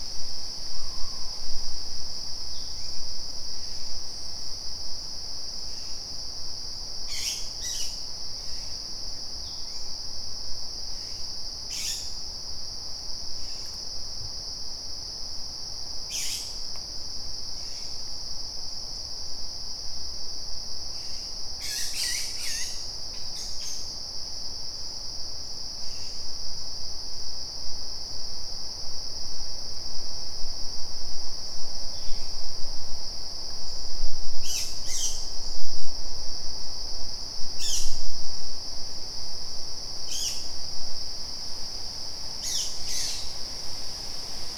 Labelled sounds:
Streak-breasted Bulbul (Hypsipetes siquijorensis)
- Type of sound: call